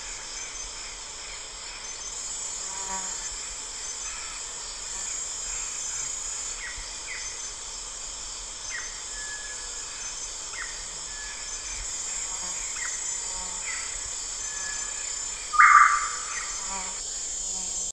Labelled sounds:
Black-capped Tinamou (Crypturellus atrocapillus)
- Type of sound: song